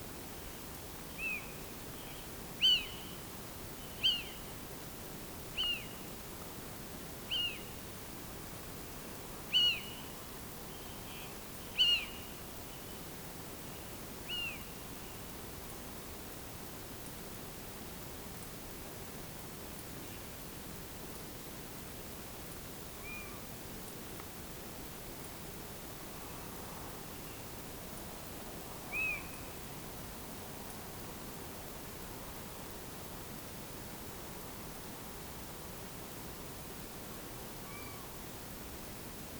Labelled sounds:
Little Owl (Athene noctua)
- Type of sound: call, song
- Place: Chavenay, Yvelines, Île-de-France, France
- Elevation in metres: 80
- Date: 2020-04-04 03:00